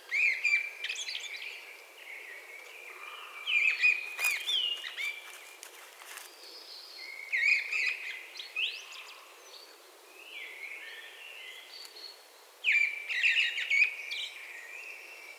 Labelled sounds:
Mistle Thrush (Turdus viscivorus)
- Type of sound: song